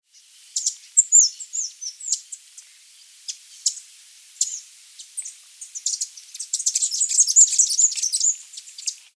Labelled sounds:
Chestnut-vented Conebill (Conirostrum speciosum)
- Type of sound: song
- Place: Acambuco, Tartagal, Salta, Argentina
- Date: 2005-03-26